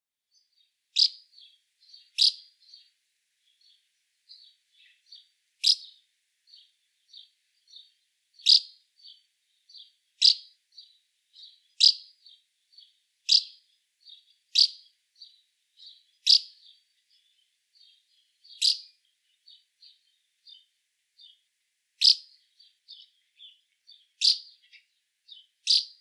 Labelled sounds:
Common House Martin (Delichon urbicum)
- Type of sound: alarm call, call
- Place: Auger-Saint-Vincent, Oise, Hauts-de-France, France
- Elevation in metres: 90
- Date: 2017-07-28 19:19